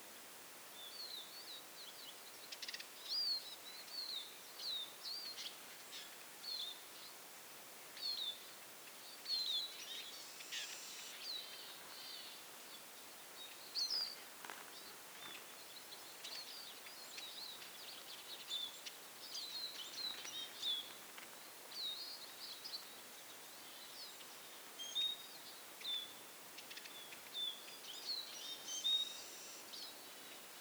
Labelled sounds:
Eurasian Siskin (Spinus spinus)